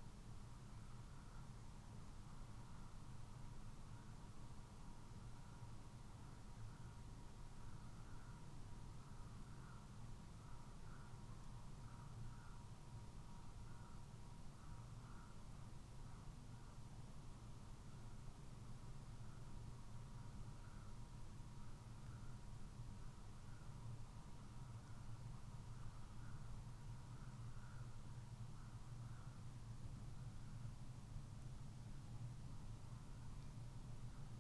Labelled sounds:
Tawny Owl (Strix aluco)
- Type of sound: call